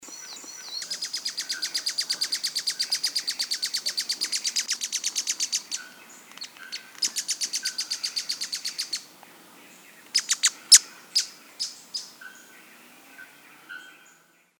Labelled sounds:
Saw-billed Hermit (Ramphodon naevius)
- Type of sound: flight call
- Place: Reserva Volta Velha, Itapoá, SC, Brazil
- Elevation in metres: 10
- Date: 2002-08-30 08:01
- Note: Secondary coastal forest on white sand. Calls by a bird feeding on ing‡ flowers. This is Call A in our DVD-ROM 'Birds of Brazil'